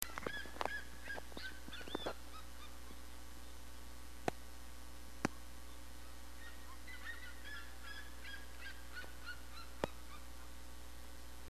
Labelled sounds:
Red-legged Seriema (Cariama cristata)
- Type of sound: song
- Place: Fazenda Siri, Floresta, Pernambuco, Brazil
- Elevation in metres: 400
- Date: 2010-05-02 8:30